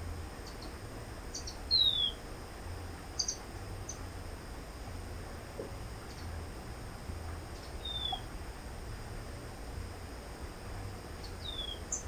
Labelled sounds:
Black-throated Antbird (Myrmophylax atrothorax)
- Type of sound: aberrant
- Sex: female, male
- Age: adult
- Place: Villavicencio, Meta, Colombia
- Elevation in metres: 420
- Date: 2020-12-10 16:30
- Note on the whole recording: Grabación con reducción de ruido Vegetación de bosque, a orilla de corriente de agua Día húmedo-soleado